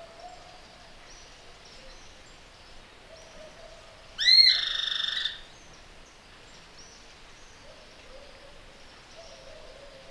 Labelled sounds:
Cliff Flycatcher (Hirundinea ferruginea)
- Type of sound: song